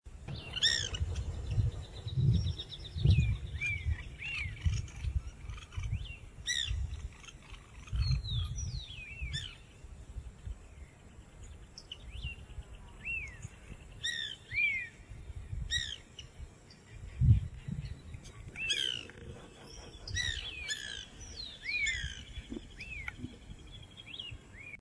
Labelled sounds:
White Woodpecker (Melanerpes candidus)
- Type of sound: call
- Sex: female, male
- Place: Isla Apipé Grande, Corrientes, Argentina, -27.29, -56.56
- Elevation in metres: 60
- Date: 1999-10-10 07:00
- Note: Calls of a trio of White Woodpeckers, probably a family group. Open woodland with some palms. Other species include one Elaenia, and wingbeats of a large bird flying away, possibly a raptor or a vulture